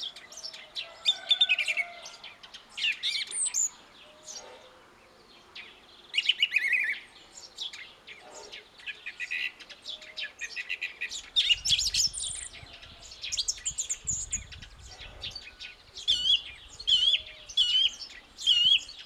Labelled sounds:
Song Thrush (Turdus philomelos)
- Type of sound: song